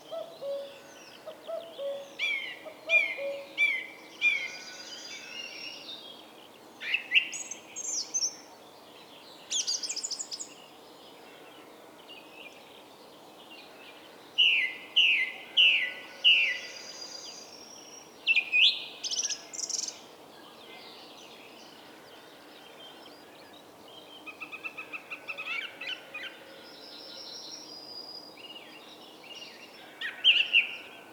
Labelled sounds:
Song Thrush (Turdus philomelos)
- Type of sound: song